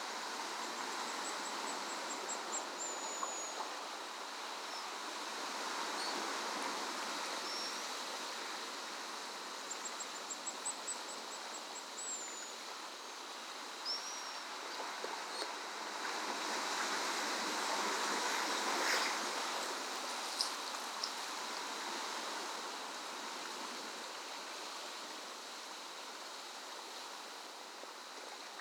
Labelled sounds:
Pigeon Guillemot (Cepphus columba)